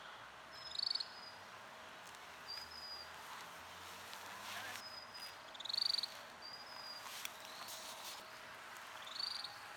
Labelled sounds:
Tropical Kingbird (Tyrannus melancholicus)
- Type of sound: call
- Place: Tuxtla Gutiérrez, Chiapas, Mexico
- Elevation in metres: 700
- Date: 2017-10-27 07:30
- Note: Recording high pass filtered